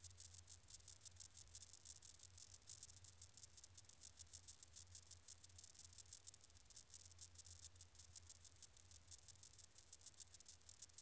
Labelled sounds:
Stripe-winged Grasshopper (Stenobothrus lineatus)